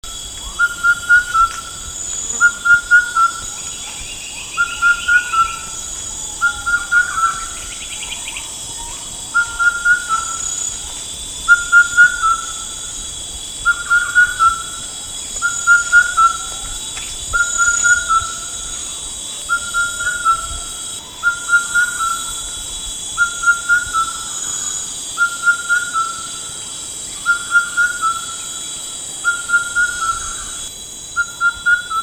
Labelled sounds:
Indian Cuckoo (Cuculus micropterus)
- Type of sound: song
- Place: Bukit Teresek, Malaysia National Park (near Kuala Tahan), Pahang, Malaysia
- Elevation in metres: 320
- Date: 1984-04-25 11:00